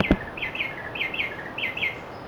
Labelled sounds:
Seychelles Warbler (Acrocephalus sechellensis)
- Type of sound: song
- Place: Cousin Island Special Reserve, Seychelles
- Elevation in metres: 20
- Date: 2022-01-24 14:00